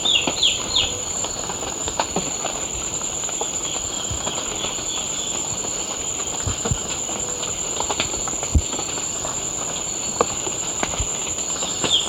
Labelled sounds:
Stub-tailed Antbird (Sipia berlepschi)
- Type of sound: song